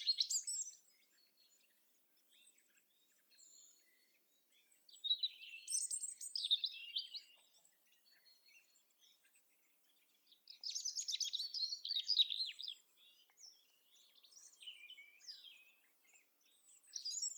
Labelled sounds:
European Robin (Erithacus rubecula)
- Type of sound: song